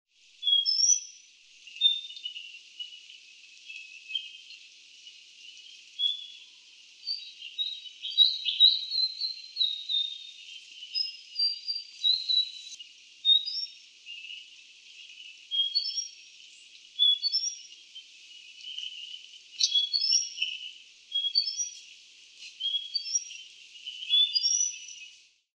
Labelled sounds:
Large-billed Leaf Warbler (Phylloscopus magnirostris)
- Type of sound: call and song
- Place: Horton Plains, Sri Lanka
- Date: 2016-03-24 6:30